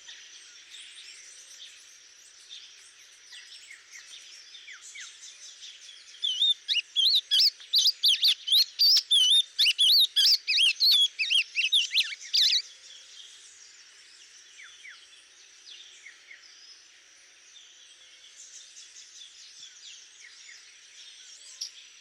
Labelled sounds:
Wing-barred Seedeater (Sporophila americana)
- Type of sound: song